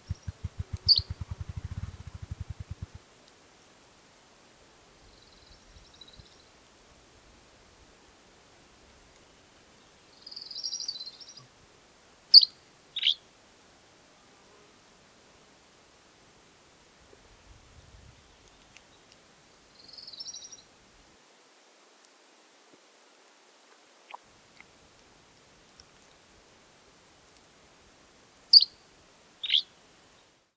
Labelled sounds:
American Dusky Flycatcher (Empidonax oberholseri)